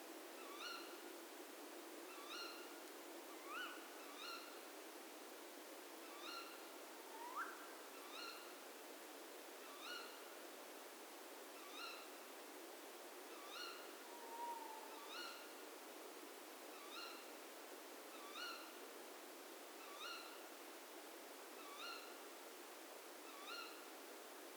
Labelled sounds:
Tawny Owl (Strix aluco)